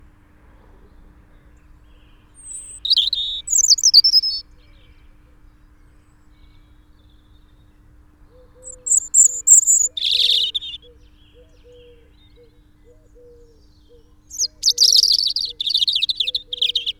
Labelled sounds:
European Robin (Erithacus rubecula)
- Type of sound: song
- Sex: male
- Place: Ryedale District (near Helperthorpe), North Yorkshire, England, United Kingdom
- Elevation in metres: 80
- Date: 2012-03-09 06:14
- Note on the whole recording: Robin soundscape ... not filtered ... parabolic ... background noise